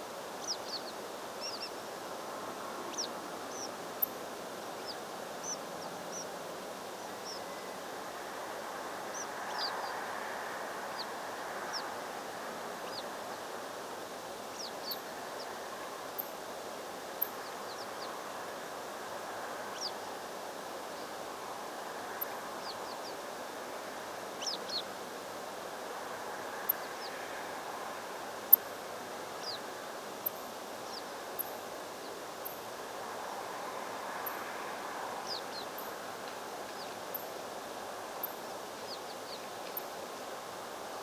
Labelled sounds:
Western Yellow Wagtail (Motacilla flava)
- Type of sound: nocturnal flight call